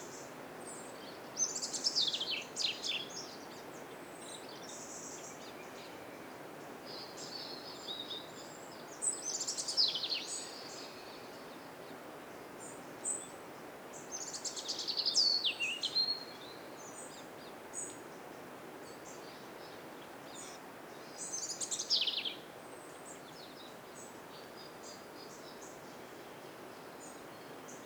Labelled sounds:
European Robin (Erithacus rubecula)
- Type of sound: song